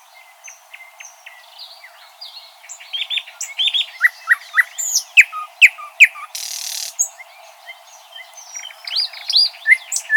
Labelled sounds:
Thrush Nightingale (Luscinia luscinia)
- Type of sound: song